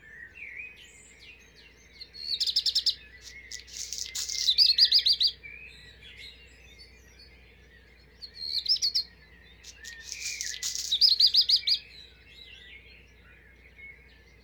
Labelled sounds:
Black Redstart (Phoenicurus ochruros)
- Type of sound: song